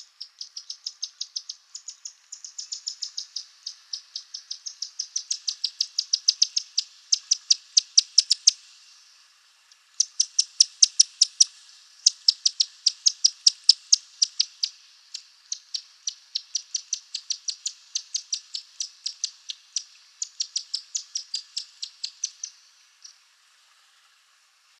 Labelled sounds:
Verdin (Auriparus flaviceps)